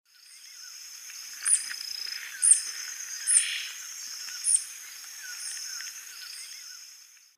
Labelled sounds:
Emerald Tanager (Tangara florida)
- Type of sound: flight call
- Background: Bay Wren (Cantorchilus nigricapillus)
- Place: Esmeraldas: 7 km WNW Lita, Ecuador
- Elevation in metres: 870
- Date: 1997-02-21 07:50